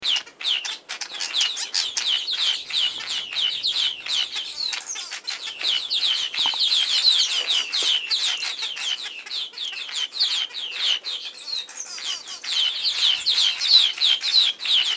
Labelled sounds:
Cape Weaver (Ploceus capensis)
- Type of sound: song
- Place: Wakkerstroom "Lark Loop", Pixley Ka Seme Local Municipality, Eastvaal District Council, Mpumalanga, South Africa
- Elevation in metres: 1900
- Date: 2019-11-02 07:56
- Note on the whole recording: A colony of some 20+ nests. There were a couple of Southern Masked Weavers present but most of the birds calling were Cape Weavers